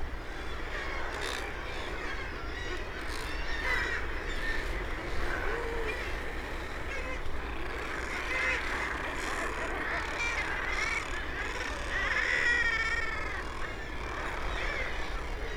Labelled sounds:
Razorbill (Alca torda)
- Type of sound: call